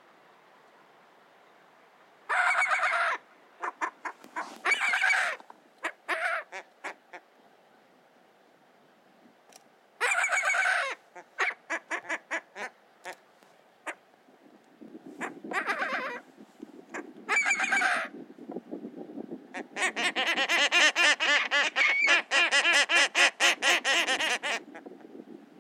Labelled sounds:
South Polar Skua (Stercorarius maccormicki)
- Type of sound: call
- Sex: female, male
- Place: Svarthamaren, Queen Maud Land, Antarctica
- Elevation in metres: 1600
- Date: 2008-12-01 12:00
- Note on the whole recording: Same recording as XC28035 but now the whole length of the recording added, also High Pass Filter added for reducing low freq. noise